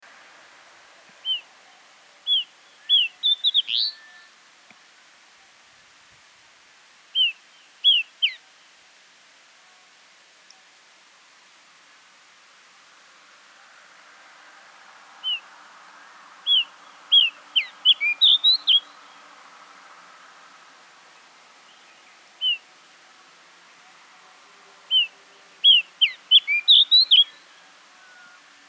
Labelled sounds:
Pied Bush Chat (Saxicola caprata)
- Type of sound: song
- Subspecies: nilgiriensis
- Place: Lockhart Gap, nr Munnar, India
- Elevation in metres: 1700
- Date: 2016-02-04 06:15